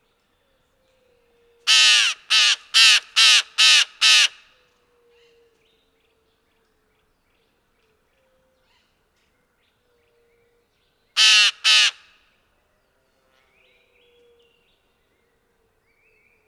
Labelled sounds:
Purplish-backed Jay (Cyanocorax beecheii)
- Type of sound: call